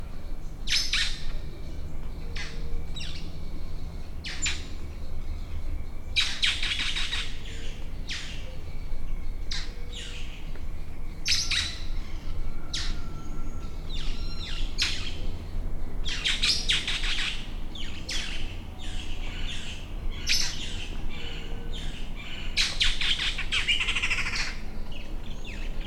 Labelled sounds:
Black-headed Saltator (Saltator atriceps)
- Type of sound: call, song
- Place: Amatlan, Veracruz, Mexico
- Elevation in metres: 700
- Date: 2006-01-04 9:30
- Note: Mostly calls; some song fragments including a fairly complete one near the end of the cut